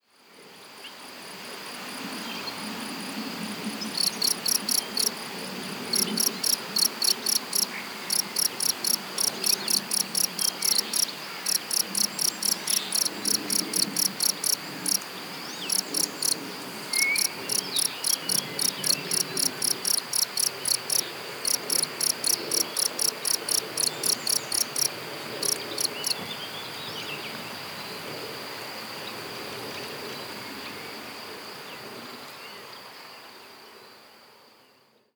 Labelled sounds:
Field Cricket (Gryllus campestris)
- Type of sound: calling song, song
- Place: Enzkreis (near Mühlacker), Karlsruhe, Baden-Württemberg, Germany
- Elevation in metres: 200
- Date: 2019-05-19 17:31